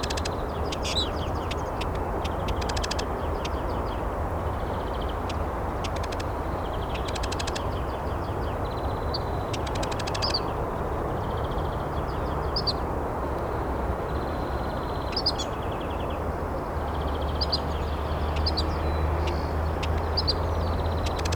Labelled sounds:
Eurasian Siskin (Spinus spinus)